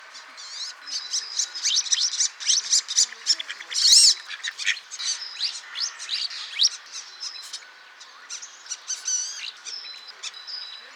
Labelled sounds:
Wood Duck (Aix sponsa)
- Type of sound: call, flight call
- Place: La Celle-les-Bordes, Yvelines, Île-de-France, France
- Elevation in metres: 130
- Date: 2020-01-25 13:00